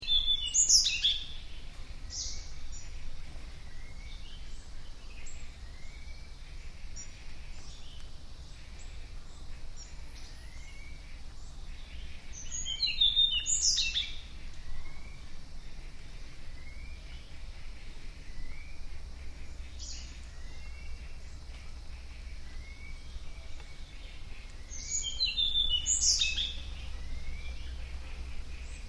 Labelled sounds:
Pale-chinned Blue Flycatcher (Cyornis poliogenys)
- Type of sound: song
- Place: Chitwan National Park, Narayani, Central Region, Nepal
- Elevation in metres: 190
- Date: 2010-12-16 14:00
- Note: Singing from mid-level in Sal Forest, near Tiger Top